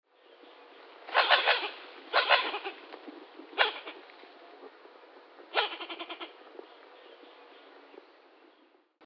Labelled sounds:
Ross's Turaco (Tauraco rossae)
- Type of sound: call
- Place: Gwassi Hills, Kenya
- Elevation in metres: 2100
- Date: 2015-10-28 09:00
- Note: Several birds in a fruiting tree